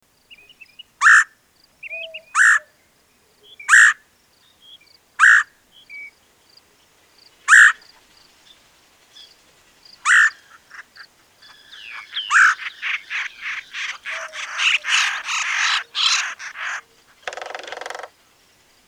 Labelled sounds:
Red-headed Woodpecker (Melanerpes erythrocephalus)
- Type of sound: call, drumming
- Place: Pat Canyon, Cimarron Co., Oklahoma, United States
- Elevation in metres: 1300
- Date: 2014-05-22 10:50